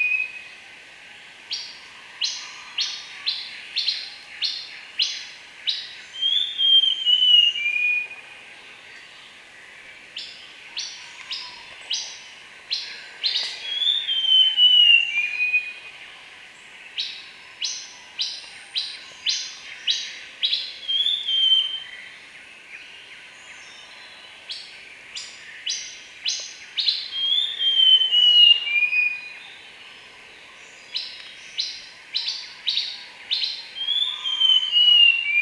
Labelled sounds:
Moustached Babbler (Malacopteron magnirostre)
- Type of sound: song